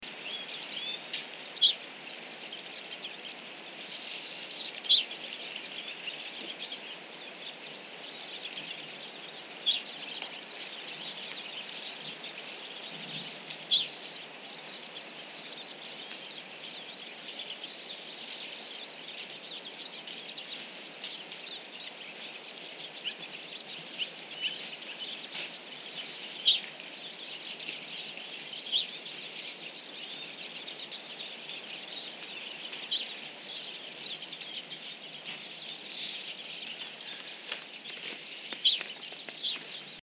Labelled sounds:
Brown-capped Rosy Finch (Leucosticte australis)
- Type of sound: call
- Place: The Fawn Brook Inn, Allenspark, Boulder County, Colorado, United States
- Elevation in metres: 2600
- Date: 2017-01-02 09:45